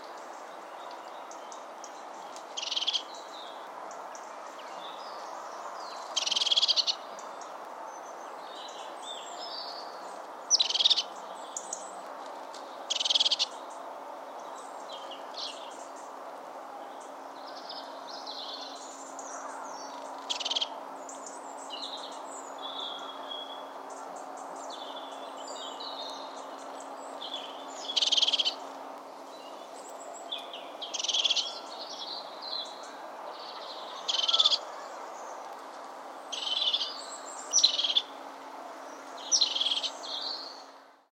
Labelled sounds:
European Crested Tit (Lophophanes cristatus)
- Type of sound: call